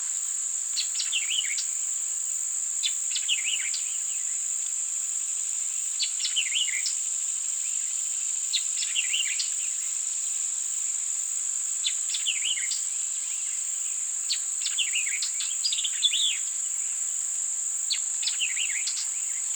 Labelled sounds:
White-eyed Vireo (Vireo griseus)
- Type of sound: song
- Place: Columbia, Maury County, Tennessee, United States
- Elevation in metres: 190
- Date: 2019-09-07 10:00
- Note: Recorded using BirdGenie on iPhone XS Max Processed with Audacity 2.3.2 on macOS